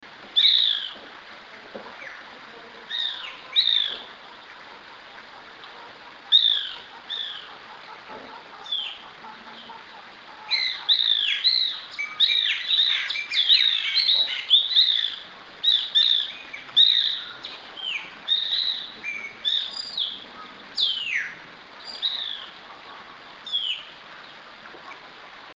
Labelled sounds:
White Woodpecker (Melanerpes candidus)
- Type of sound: call
- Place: Eldorado, Mato Grosso do Sul state, Brazil
- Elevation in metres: 340
- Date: 2006-07-24 17:50